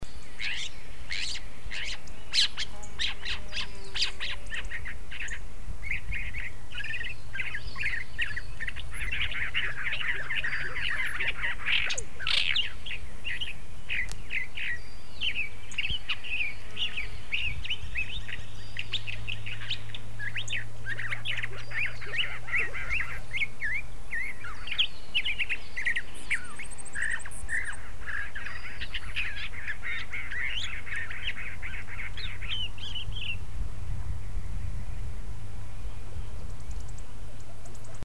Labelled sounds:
Northern Mockingbird (Mimus polyglottos)
- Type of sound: song
- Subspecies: leucopterus
- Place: Punta Arena, Baja Sur, Mexico
- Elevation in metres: 10
- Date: 2007-03-21 08:10